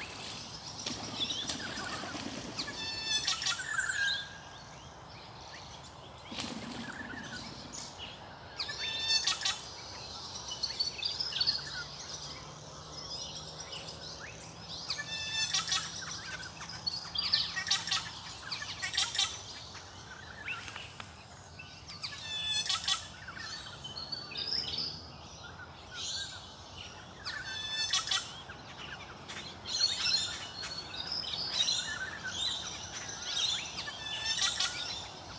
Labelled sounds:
Spangled Drongo (Dicrurus bracteatus)
- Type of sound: song